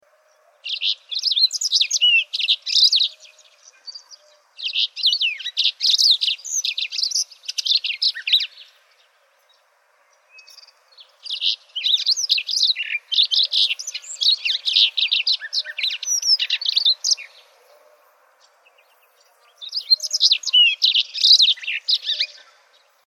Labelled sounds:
Yellow Canary (Crithagra flaviventris)
- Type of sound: Song
- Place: Sesriem, Namibia
- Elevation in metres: 1100